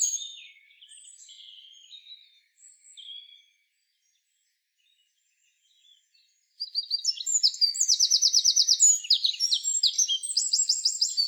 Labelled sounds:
Eurasian Wren (Troglodytes troglodytes)
- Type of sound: song